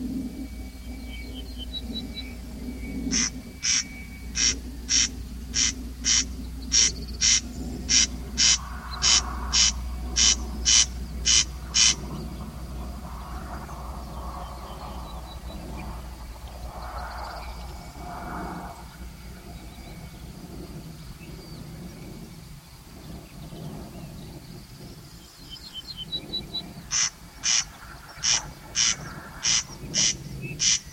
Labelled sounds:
Corn Crake (Crex crex)
- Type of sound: song